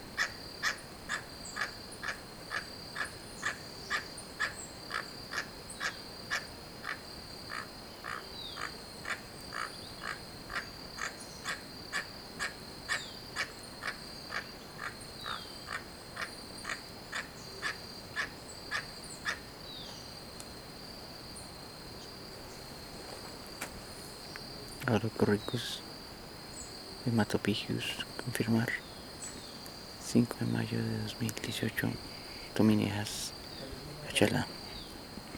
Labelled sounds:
Crimson-rumped Toucanet (Aulacorhynchus haematopygus)
- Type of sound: call